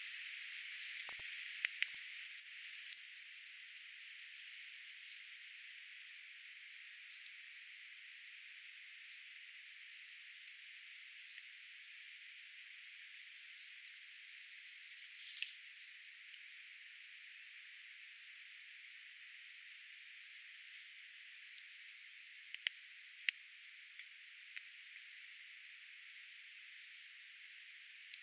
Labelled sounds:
Mountain Wren (Troglodytes solstitialis)
- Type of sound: call